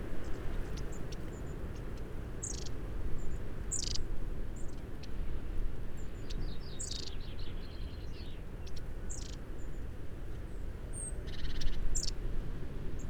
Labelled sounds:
Long-tailed Tit (Aegithalos caudatus)
- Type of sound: call